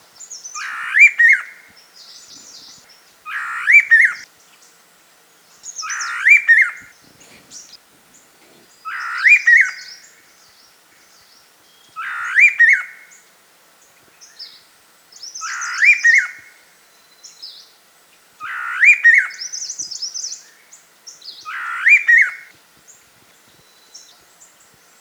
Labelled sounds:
Silver-eared Laughingthrush (Trochalopteron melanostigma)
- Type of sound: song